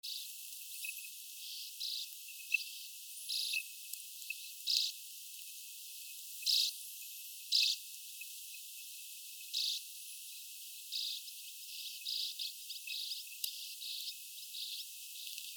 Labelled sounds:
Sand Martin (Riparia riparia)
- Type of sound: flight call
- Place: Novokhopyorsky District, Voronezhskaya oblast, Russian Federation
- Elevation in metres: 80
- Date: 2014-08-25 20:00